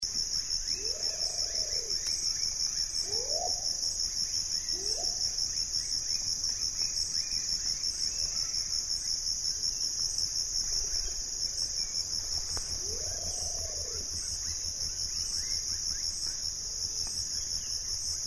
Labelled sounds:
Green Imperial Pigeon (Ducula aenea)
- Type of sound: call
- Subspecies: sulana
- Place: north of Kawalu, Peleng (site 1), Indonesia
- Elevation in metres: 50
- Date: 2011-06-27 09:30